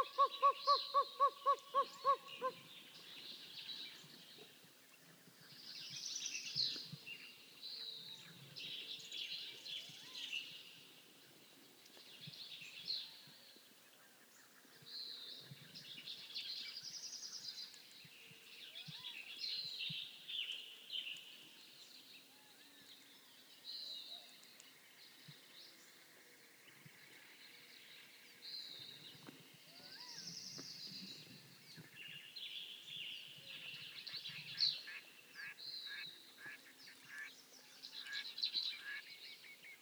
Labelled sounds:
Greater Roadrunner (Geococcyx californianus)
- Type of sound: song